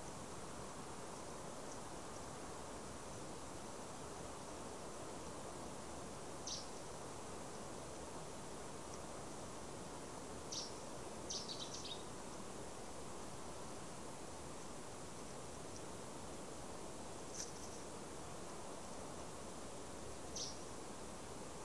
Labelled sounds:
Cetti's Warbler (Cettia cetti)
- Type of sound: song